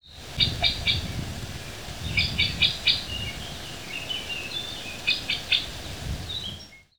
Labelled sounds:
Middle Spotted Woodpecker (Dendrocoptes medius)
- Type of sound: call
- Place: Villavallelonga, Province of L'Aquila, Abruzzo, Italy
- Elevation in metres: 1300
- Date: 2022-06-26 14:00